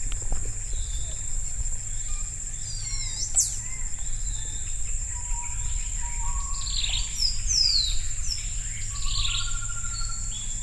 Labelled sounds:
Green Iora (Aegithina viridissima)
- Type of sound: song
- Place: Kuala Balai Peatswamp, Brunei
- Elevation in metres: 10
- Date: 2019-03-26 08:30